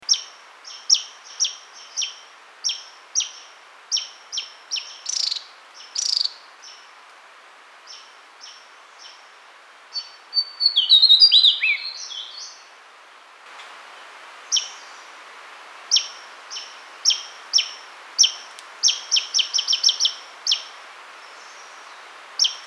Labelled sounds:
Javan Tesia (Tesia superciliaris)
- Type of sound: call, song
- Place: Java; Cibodas, above the waterfall, Indonesia
- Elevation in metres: 1900
- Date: 2012-11-05 10:05
- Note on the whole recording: Probably the same birds as on XC166845